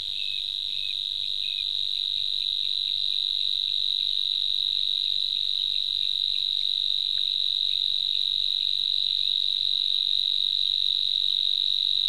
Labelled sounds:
Savi's Warbler (Locustella luscinioides)
- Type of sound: song